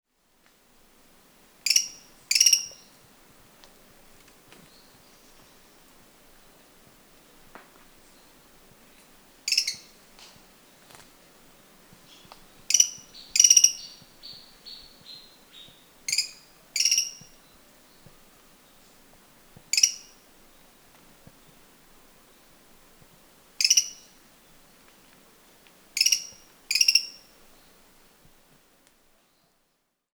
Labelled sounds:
Drab-breasted Bamboo Tyrant (Hemitriccus diops)
- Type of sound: canto
- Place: Mata dos Caetés, Vargem Alta-ES, Espírito Santo, Brazil
- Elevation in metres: 940
- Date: 2017-07-12 08:40
- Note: habitat:Mata Atlântica - altitude; recorder:Sony PCM-M10; microphone:Sennheiser ME-066; volume setting:6.; weather:Ensolarado